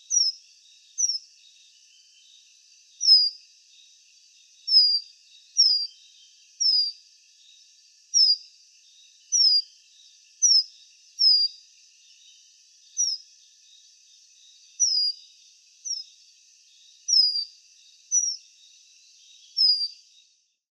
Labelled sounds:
Arnot's Chat (Myrmecocichla arnotti)
- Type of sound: song